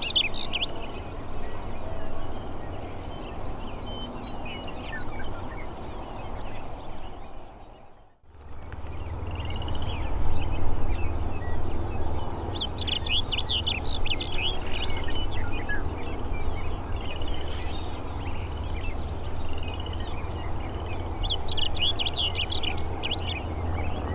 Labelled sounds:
Blue Grosbeak (Passerina caerulea)
- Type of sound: song